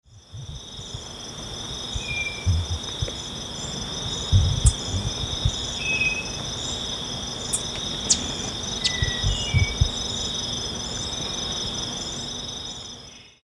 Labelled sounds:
Blue-necked Tanager (Stilpnia cyanicollis)
- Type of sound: call
- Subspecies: caeruleocephala
- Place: Zamora-Chinchipe: Chito, Ecuador
- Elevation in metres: 1435
- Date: 2001-05-27 16:50